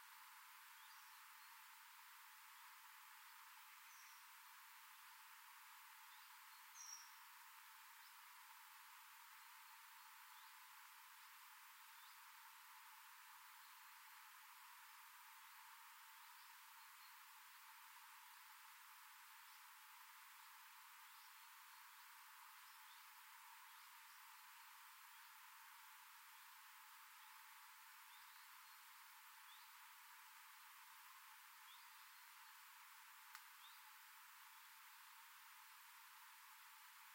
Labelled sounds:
Common Kingfisher (Alcedo atthis)
- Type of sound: call, flight call
- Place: Bobingen / Schwettinger -in Bayern, Germany
- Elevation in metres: 516
- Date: 2019-09-03
- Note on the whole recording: recordered in a riverside forest of a pond, beneath a creek -- sound was trapped -- ...for 4 days between 5,00-19,30 h MEZ..and between 21,00-4,30 h MEZ...EACH DAY -{{ the analyze of the birds is not shure...couse no bird seen }} background noise is strong the little creek beneath my recorder & some wind ....and farer away traffic noise , sorry. date/time now: tuesday 3.9.19--5:00-12:20 h MEZ place: ( KUSAwoidMITTEbiotogebieNpondCREEK ). ....see here: all birds of THIS 4 days-place-session